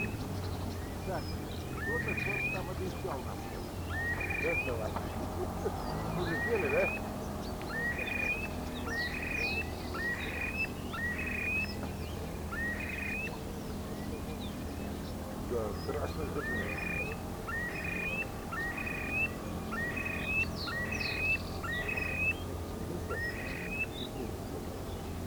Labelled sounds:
Common Reed Bunting (Emberiza schoeniclus)
- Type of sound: song